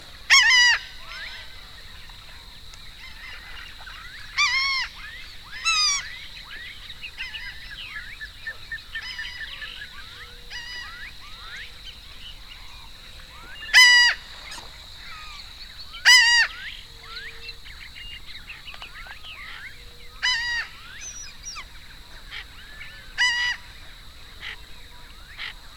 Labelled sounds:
Large-billed Tern (Phaetusa simplex)
- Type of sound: call
- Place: Transpantaneira, Mato Grosso, Brazil
- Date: 2005-07-28 08:00
- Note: ID certainty 100%. (Archiv. tape 376 side B track 12 seq. A)